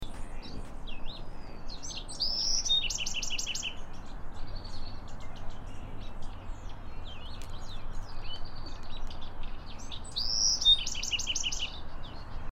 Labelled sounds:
Bewick's Wren (Thryomanes bewickii)
- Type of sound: song
- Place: Swan Lake, Victoria, Vancouver Island, BC, Canada
- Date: 2013-04-14 08:20